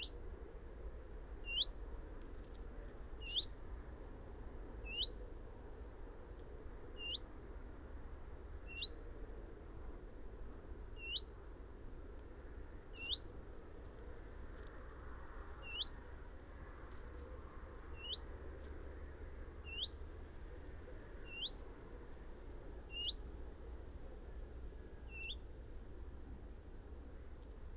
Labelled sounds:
Willow Warbler (Phylloscopus trochilus)
- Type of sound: call